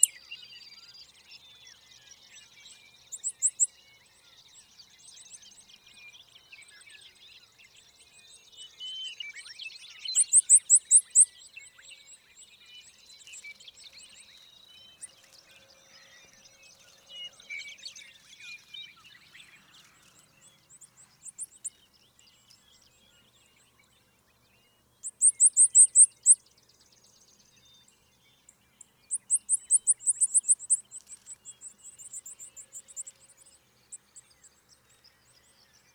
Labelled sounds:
Worthen's Sparrow (Spizella wortheni)
- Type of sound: call